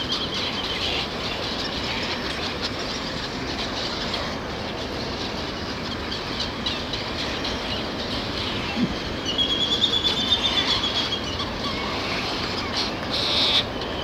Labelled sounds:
Bonin Petrel (Pterodroma hypoleuca)